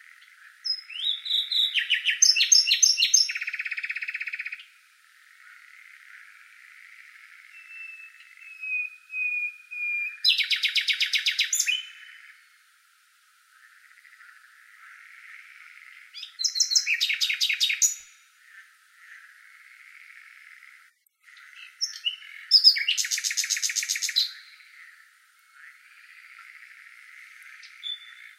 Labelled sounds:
Common Nightingale (Luscinia megarhynchos)
- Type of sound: song